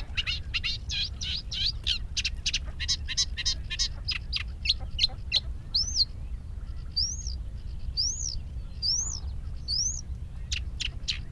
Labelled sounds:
Eurasian Reed Warbler (Acrocephalus scirpaceus)
- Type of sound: song